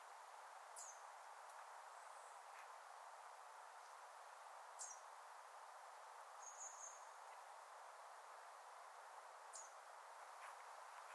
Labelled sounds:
Pink-headed Warbler (Cardellina versicolor)
- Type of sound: call
- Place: km 2 Ocosingo road, Chiapas, Mexico
- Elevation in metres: 2437
- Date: 2010-07-19